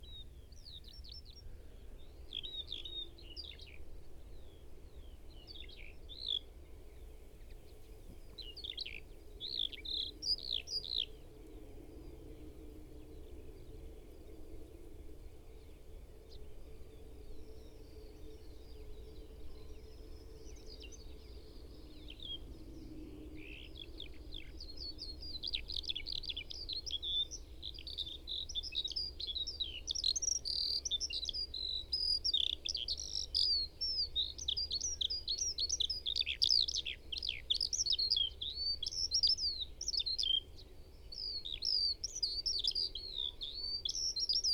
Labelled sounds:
Eurasian Skylark (Alauda arvensis)
- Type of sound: call, song
- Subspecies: arvensis
- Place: Ryedale District, (near West Lutton), North Yorkshire, England, United Kingdom
- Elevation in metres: 120
- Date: 2019-07-02 07:20